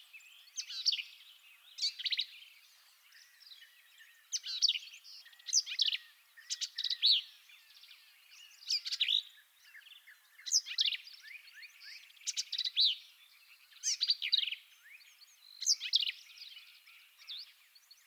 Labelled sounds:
Black-capped Vireo (Vireo atricapilla)
- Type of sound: song